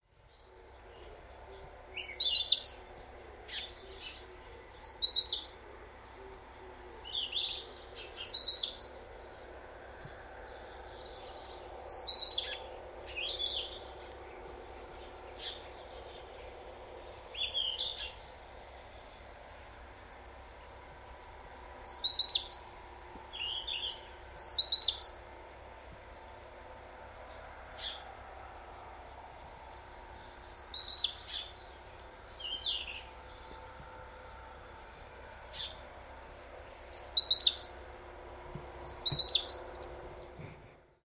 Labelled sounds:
Great Tit (Parus major)
- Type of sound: song
- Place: Muraviovka Park, Russian Federation
- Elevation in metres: 120
- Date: 2016-05-30 11:20